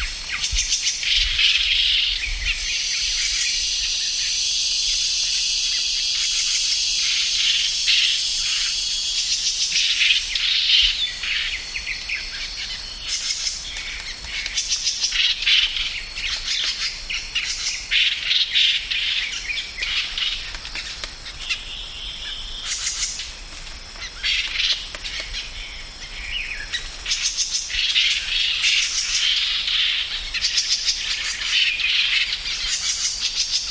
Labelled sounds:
Grey-cheeked Tit-Babbler (Mixornis flavicollis)